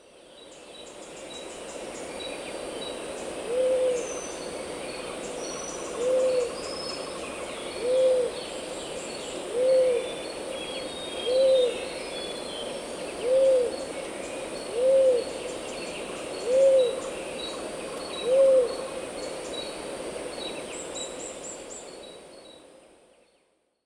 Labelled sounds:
Barred Cuckoo-Dove (Macropygia unchall)
- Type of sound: song
- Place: Gunung Halimun NP, West Java, Indonesia
- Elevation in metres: 1300
- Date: 2015-02-21 08:00